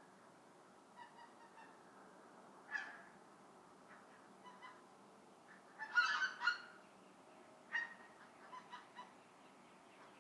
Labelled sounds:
Greater White-fronted Goose (Anser albifrons)